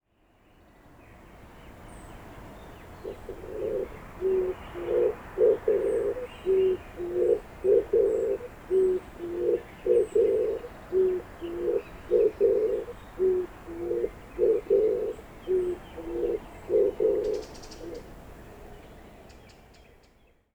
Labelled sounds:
Oriental Turtle Dove (Streptopelia orientalis)
- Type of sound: song
- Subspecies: orientalis
- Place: Sheshan National Forest Park, Shanghai, China
- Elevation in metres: 30
- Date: 2024-02-09 06:31